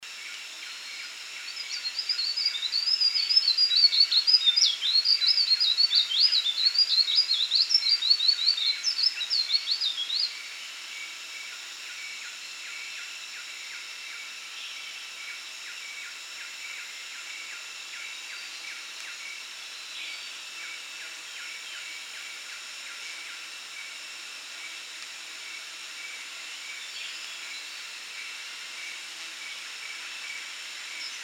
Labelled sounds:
Verditer Flycatcher (Eumyias thalassinus)
- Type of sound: song
- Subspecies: thalassoides
- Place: Base of Old road to Fraser's Hill. The Gap, Pahang, Malaysia
- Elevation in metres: 850
- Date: 2019-02-28 07:20